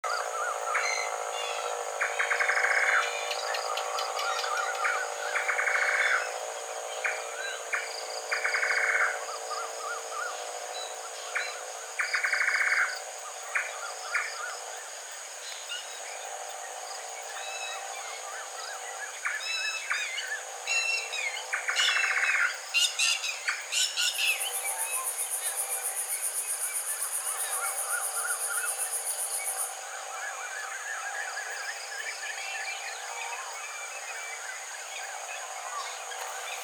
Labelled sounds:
Indian Nightjar (Caprimulgus asiaticus)
- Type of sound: song
- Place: Phra Non, Mueang Nakhon Sawan District, Nakhon Sawan, Thailand
- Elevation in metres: 30
- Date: 2019-01-10 18:00